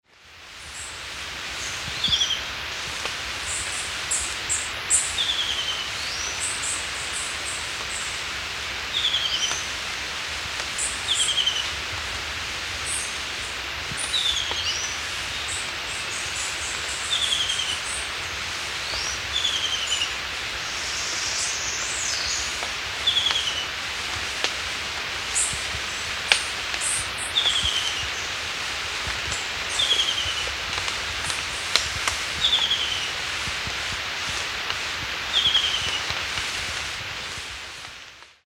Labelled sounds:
Yellow-breasted Antwren (Herpsilochmus axillaris)
- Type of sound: call
- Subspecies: aequatorialis
- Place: Morona-Santiago: w-slope Cord. de Cutucú, Ecuador
- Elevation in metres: 1500
- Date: 2002-08-21 10:15